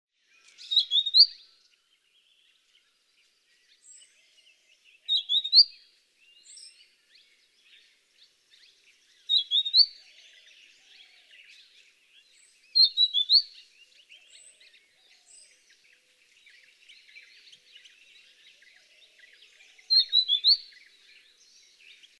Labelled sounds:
Grey-headed Canary-flycatcher (Culicicapa ceylonensis)
- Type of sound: song
- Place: Sattal, Nainital, Uttarakhand, India
- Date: 2019-04-15 08:00